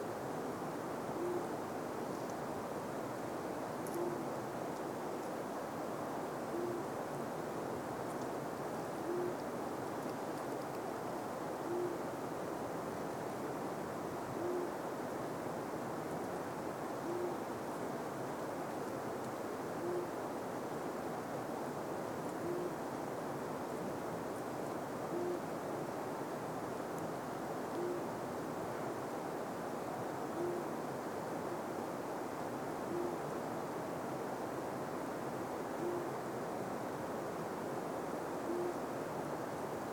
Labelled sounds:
Long-eared Owl (Asio otus)
- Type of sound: song